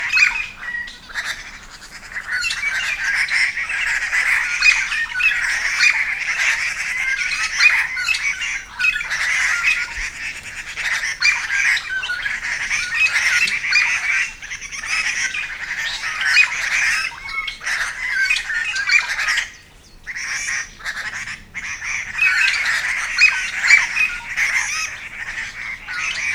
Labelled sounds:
Grey Treepie (Dendrocitta formosae)
- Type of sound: call
- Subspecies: formosae
- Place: Dasyueshan road, Heping District, Taiwan
- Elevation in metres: 1500
- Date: 2015-03-31 11:00
- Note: at KM10